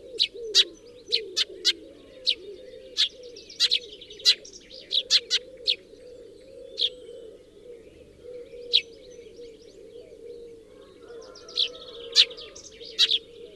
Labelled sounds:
Eurasian Tree Sparrow (Passer montanus)
- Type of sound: call